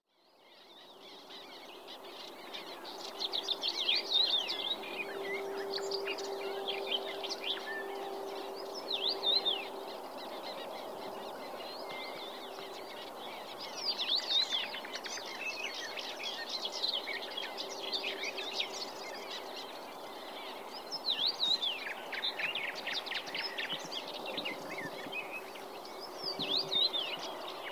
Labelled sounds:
Common Rosefinch (Carpodacus erythrinus)
- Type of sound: call
- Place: Ilmatsalu, Tähtvere Parish, Tartu maakond, Estonia
- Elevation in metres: 30
- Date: 2017-05-15 07:00